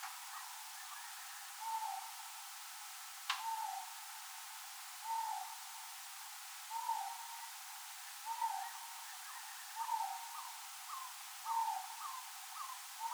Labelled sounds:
African Barred Owlet (Glaucidium capense)
- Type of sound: song